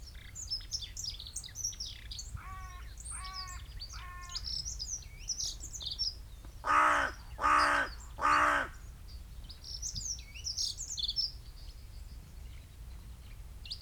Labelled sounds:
Carrion Crow (Corvus corone)
- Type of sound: call
- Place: Ryedale District (near West Lutton), North Yorkshire, England, United Kingdom
- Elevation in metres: 100
- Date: 2016-03-11 06:52
- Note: Crow call ... not filtered ... open lavalier mics clipped to hedge ... background noise ... time edited